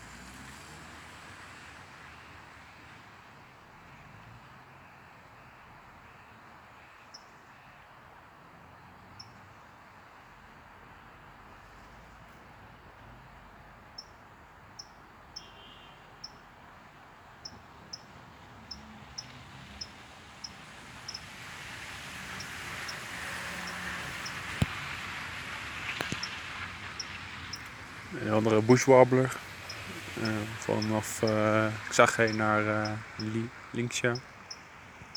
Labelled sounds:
Yellow-streaked Warbler (Phylloscopus armandii)
- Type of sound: call